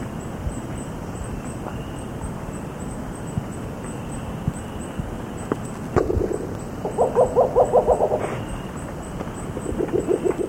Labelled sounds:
Band-bellied Owl (Pulsatrix melanota)
- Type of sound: song
- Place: Sumaco, Camp 1, Provincia de Napo, Ecuador
- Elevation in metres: 1800
- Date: 2004-04-10 19:00